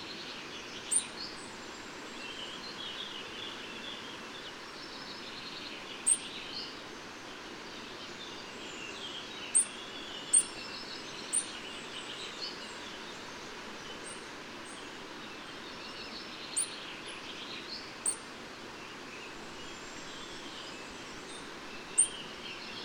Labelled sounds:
Eurasian Nuthatch (Sitta europaea)
- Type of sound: call